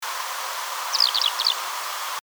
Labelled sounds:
Eurasian Skylark (Alauda arvensis)
- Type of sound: nocturnal flight call
- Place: Great Britain (near Hexham), Northumberland, England, United Kingdom
- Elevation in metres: 150
- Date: 2022-03-22 01:30